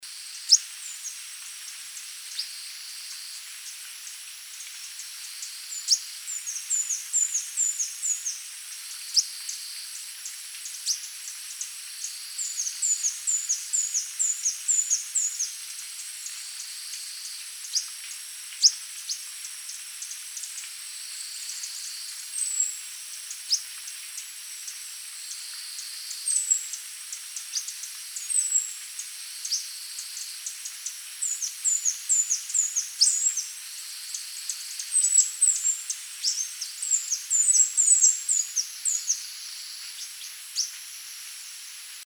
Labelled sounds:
Handsome Sunbird (Aethopyga bella)
- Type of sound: call, 'hwit' calls
- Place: Near waterfall trail, Samar National Park, Eastern Visayas, Philippines
- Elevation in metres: 190
- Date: 2020-02-21 10:14